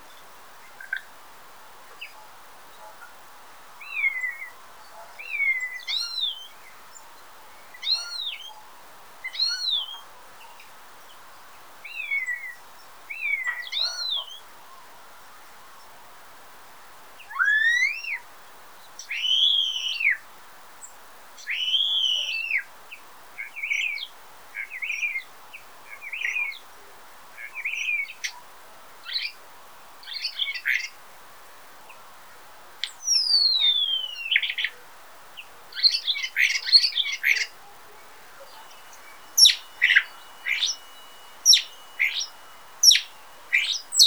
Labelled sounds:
Common Starling (Sturnus vulgaris)